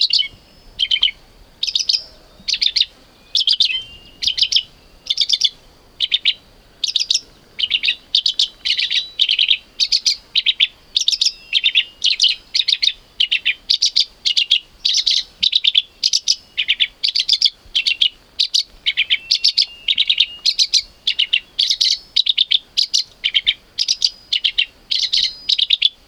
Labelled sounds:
Melodious Lark (Mirafra cheniana)